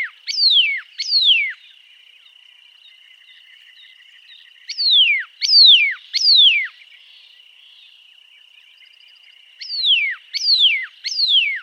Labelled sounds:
Pyrrhuloxia (Cardinalis sinuatus)
- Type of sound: song